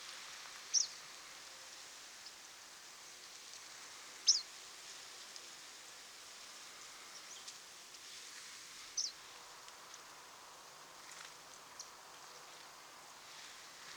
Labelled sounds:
Pallas's Reed Bunting (Emberiza pallasi)
- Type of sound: call
- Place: Argalant, Töv, Mongolia
- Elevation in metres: 1200
- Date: 2022-09-10 08:00